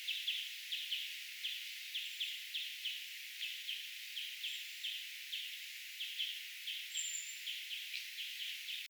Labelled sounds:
European Greenfinch (Chloris chloris)
- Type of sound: begging call
- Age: juvenile
- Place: Berlin, Berlin, Germany
- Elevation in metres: 40
- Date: 2017-07-19 11:30